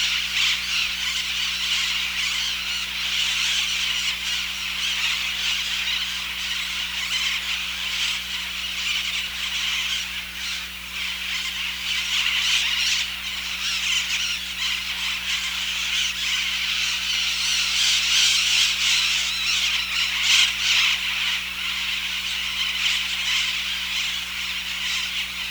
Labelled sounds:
Blue-crowned Parakeet (Thectocercus acuticaudatus)
- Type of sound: flight call